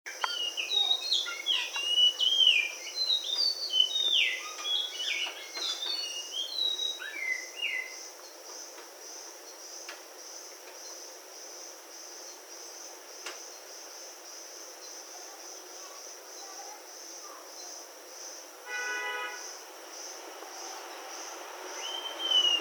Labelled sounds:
Blue Whistling Thrush (Myophonus caeruleus)
- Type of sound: song
- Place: Hanifl Centre, Landour (Mussoorie), Uttarakhand, India
- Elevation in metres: 2100
- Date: 2017-06-14 11:30
- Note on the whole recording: No modification. Cicadas in the background. Oak forest, interspersed with cultivated Deodar. Bird was sitting on a metal railing and singing, 4-5m away. Second individual, also singing from ~50m further up the hillside. Warm and clear day